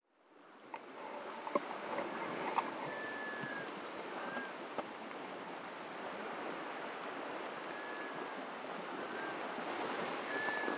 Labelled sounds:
Black Scoter (Melanitta americana)
- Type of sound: song
- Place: East Point, tip, Kings County, Prince Edward Island, Canada
- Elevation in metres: 0
- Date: 2022-01-23 04:49